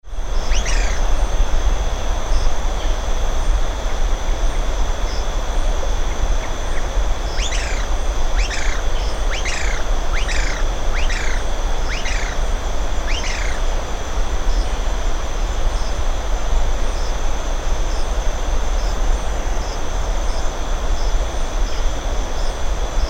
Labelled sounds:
Black-backed Tody-Flycatcher (Poecilotriccus pulchellus)
- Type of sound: call?
- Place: Limonchayoc, Cusco, Peru
- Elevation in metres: 550
- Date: 2009-10-02 17:05